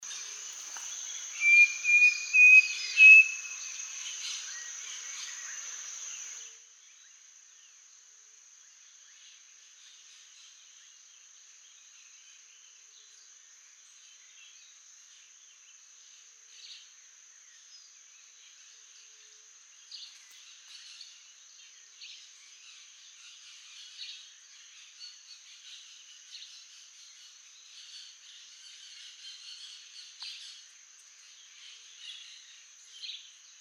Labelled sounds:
Striped Cuckoo (Tapera naevia)
- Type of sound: song
- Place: Paval, Chiapas, Mexico
- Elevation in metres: 500
- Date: 2015-03-29 08:55
- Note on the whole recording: close song once, then it started singing from much farther away; long song